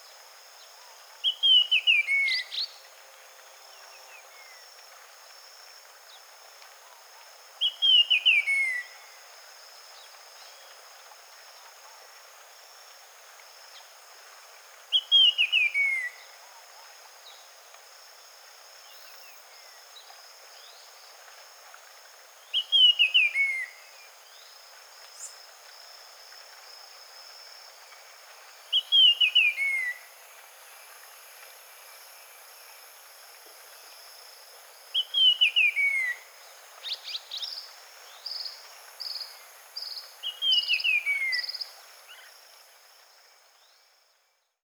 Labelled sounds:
Slate-colored Grosbeak (Saltator grossus)
- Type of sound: song
- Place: La Union Road, 6.5 km NW of Alto Tambo, Esmeraldas, Ecuador
- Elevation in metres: 650
- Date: 2023-01-13 10:00